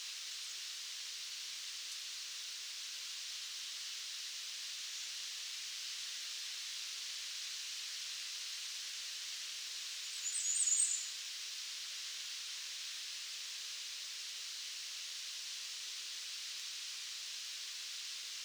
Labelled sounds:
Bay-breasted Warbler (Setophaga castanea)
- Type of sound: song